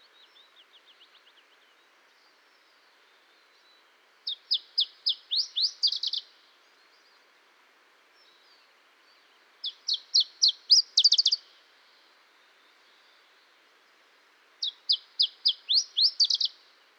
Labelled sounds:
Iberian Chiffchaff (Phylloscopus ibericus)
- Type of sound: song